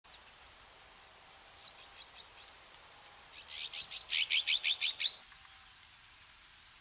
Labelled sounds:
Iberian Magpie (Cyanopica cooki)
- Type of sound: call
- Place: bollullos par del condado, huelva, andalucía, Spain
- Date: 2016-06-25